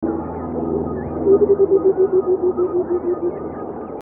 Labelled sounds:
Burchell's Coucal (Centropus burchellii)
- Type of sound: song
- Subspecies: burchellii
- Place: Bathurst, South Africa
- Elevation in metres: 200
- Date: 2010-09-01 7:46